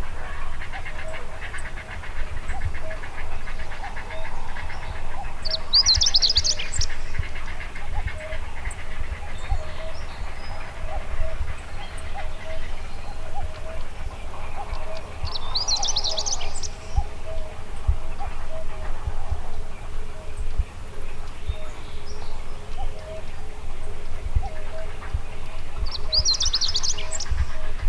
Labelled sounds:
Chestnut-eared Bunting (Emberiza fucata)
- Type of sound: song